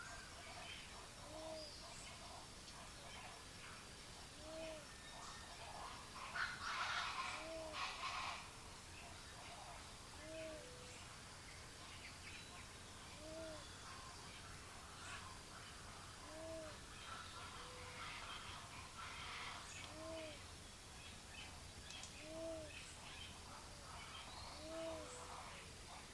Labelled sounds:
Grey-headed Dove (Leptotila plumbeiceps)
- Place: Vereda Los Bohíos, Hacienda Tintiná, Cuenca río Tapias, Guadual y borde de cañada, Colombia
- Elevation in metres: 830
- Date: 2002-03-02